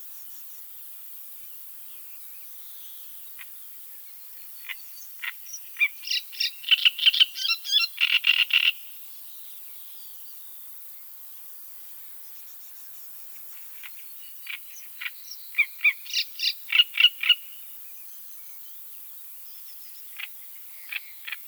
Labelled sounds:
Great Reed Warbler (Acrocephalus arundinaceus)
- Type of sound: song